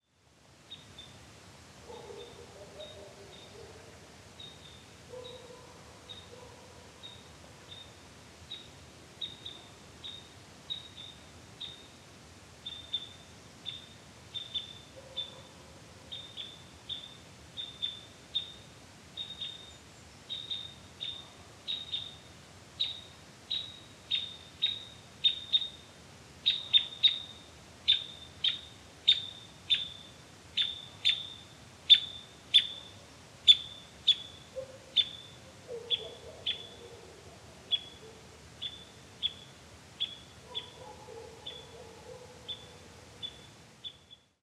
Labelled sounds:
Parrot Crossbill (Loxia pytyopsittacus)
- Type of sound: flight call
- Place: Sönnerstgrundet, Umeå, Västerbottens län, Sweden
- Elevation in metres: 0
- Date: 2023-10-27 14:00
- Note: SNR 42dB (ISO/ITU). Call type N21